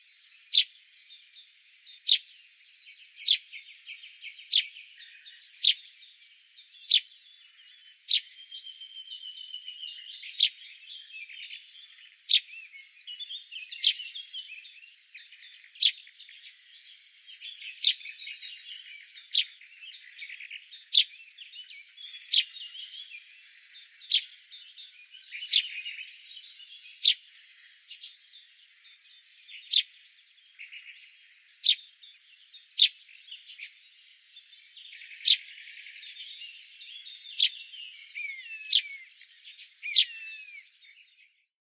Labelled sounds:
Eurasian Tree Sparrow (Passer montanus)
- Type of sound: call
- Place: Gampelen, Erlach District, Canton of Bern, Switzerland
- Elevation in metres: 460
- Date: 2015-04-20 08:00